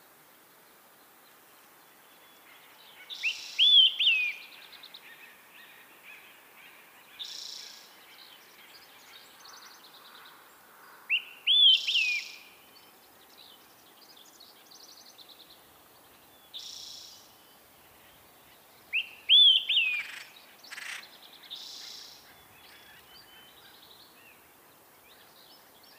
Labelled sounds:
Olive-sided Flycatcher (Contopus cooperi)
- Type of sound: song